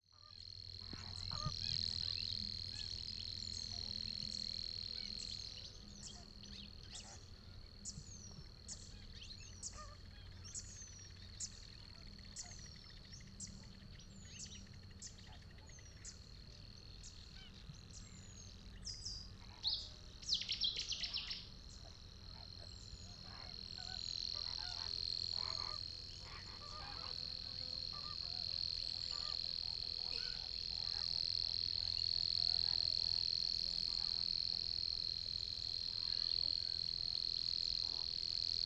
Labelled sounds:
Savi's Warbler (Locustella luscinioides)
- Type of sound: song
- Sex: male
- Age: adult
- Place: Campo de San Juan (near Alcázar de San Juan), Ciudad Real, Castilla-La Mancha, Spain
- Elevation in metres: 650
- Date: 2022-04-15 12:00
- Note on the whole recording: Bird perched in the marshy vegetation. Habitat: lagoon. Background: Phoenicopterus roseus, Cettia ceti, Cisticola juncidis, Carduelis carduelis